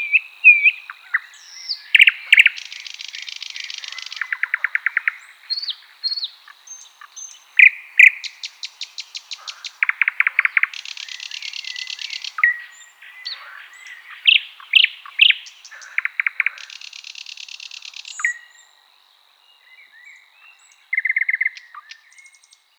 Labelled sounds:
Thrush Nightingale (Luscinia luscinia)
- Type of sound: song